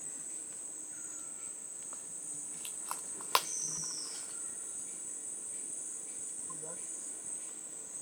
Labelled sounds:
White-crowned Manakin (Pseudopipra pipra)
- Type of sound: call
- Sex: male
- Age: adult
- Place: Manacapuru, Amazonas, Brazil
- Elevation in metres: 40
- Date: 2019-08-12 17:00